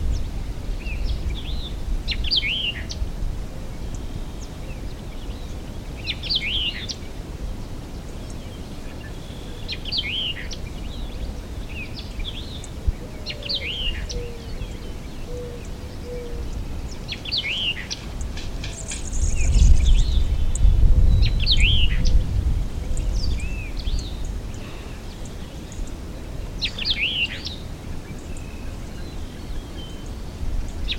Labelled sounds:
White-eyed Vireo (Vireo griseus)
- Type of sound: song